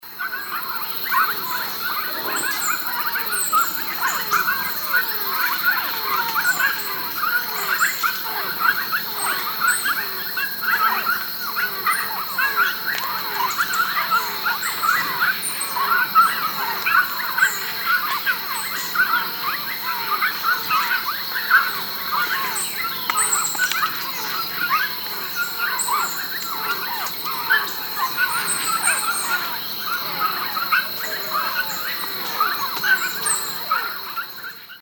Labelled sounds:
Crested Oropendola (Psarocolius decumanus)
- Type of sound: flight call
- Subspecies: maculosus
- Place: Conceicao de Ibitipoca, MG, Brazil
- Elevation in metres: 1200
- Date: 2001-03-14 06:23